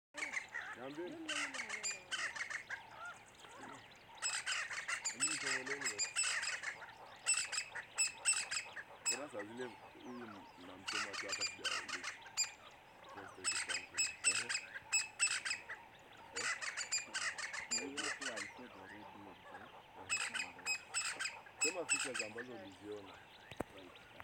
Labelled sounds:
Crested Francolin (Ortygornis sephaena)
- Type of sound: song
- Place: Oliver's camp, Tarangire NP, Tanzania
- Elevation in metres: 1100
- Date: 2020-02-17 6:47
- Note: bird walking on the road towards olivers camp